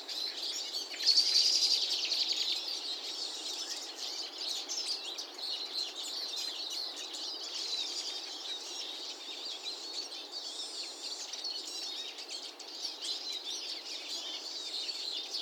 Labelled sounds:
Eurasian Siskin (Spinus spinus)